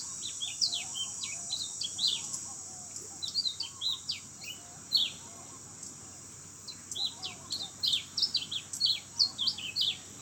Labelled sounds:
Lemon-bellied Flyrobin (Microeca flavigaster)
- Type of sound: song